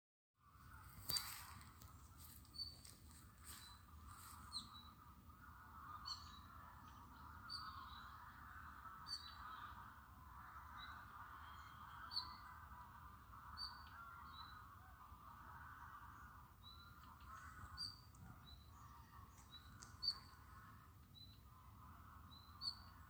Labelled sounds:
Thrush Nightingale (Luscinia luscinia)
- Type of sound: call
- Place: Riserva Naturale Regionale della Foce dell'Isonzo Isola della Cona, Italy
- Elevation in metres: 0
- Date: 2019-09-13 07:20